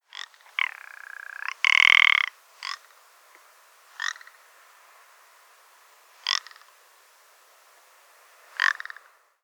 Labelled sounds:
Rock Ptarmigan (Lagopus muta)
- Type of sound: flight call, song
- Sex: male
- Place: Stekenjokk, Lappland, Sweden
- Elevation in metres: 800
- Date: 2016-06-13 03:30